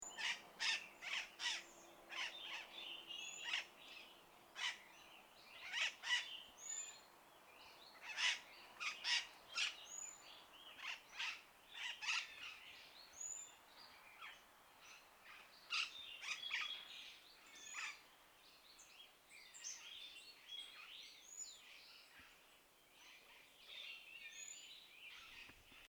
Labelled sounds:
Slender-billed Parakeet (Enicognathus leptorhynchus)
- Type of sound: call
- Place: Estación Biológica Senda Darwin, Chiloé, Los Lagos, Chile
- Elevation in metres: 30
- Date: 2015-01-17 11:00